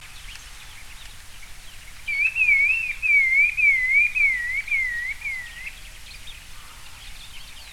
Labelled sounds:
Rufous-browed Peppershrike (Cyclarhis gujanensis)
- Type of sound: call
- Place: Chapada dos Guimaraes, Mato Grosso, Brazil
- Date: 2005-07-20 06:30
- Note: ID certainty 90%. (Archiv. tape 371 side B track 28 seq. A)